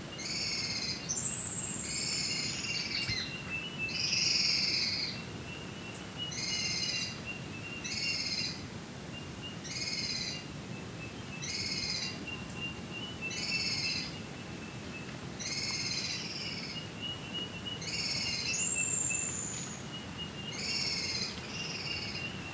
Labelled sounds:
Brown-rumped Tapaculo (Scytalopus latebricola)
- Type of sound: call